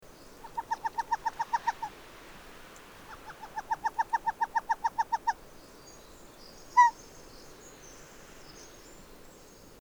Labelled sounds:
Northern Pygmy Owl (Glaucidium californicum)
- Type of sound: song
- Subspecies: grinnelli
- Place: Capitol State Forest, Grays Harbor Co., Washington, United States
- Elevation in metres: 300
- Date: 2011-04-21 10:00